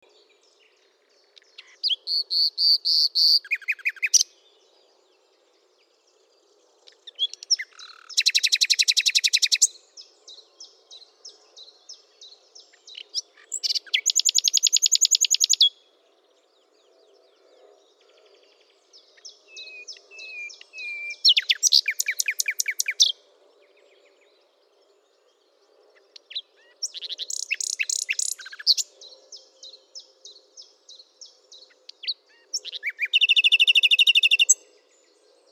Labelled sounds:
Common Nightingale (Luscinia megarhynchos)
- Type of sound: song
- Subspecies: megarhynchos
- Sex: male
- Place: Vert-le-Petit, Essonne, Île-de-France, France
- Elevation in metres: 50
- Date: 2004-04-21 07:30